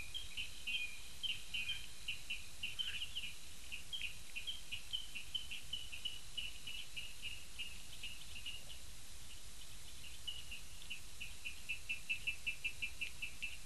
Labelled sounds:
Savi's Warbler (Locustella luscinioides)
- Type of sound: song